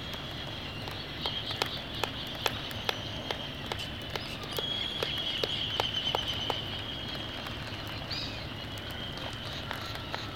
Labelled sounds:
Laysan Albatross (Phoebastria immutabilis)